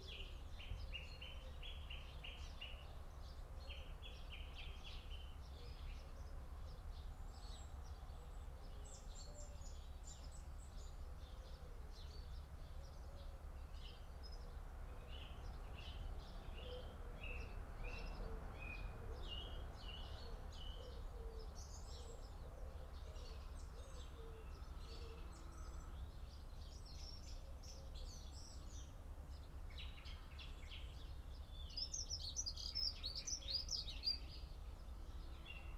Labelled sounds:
Dunnock (Prunella modularis)
- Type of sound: song